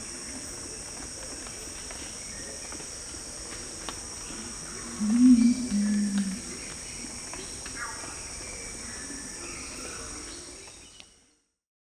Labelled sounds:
Pinon's Imperial Pigeon (Ducula pinon)
- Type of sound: song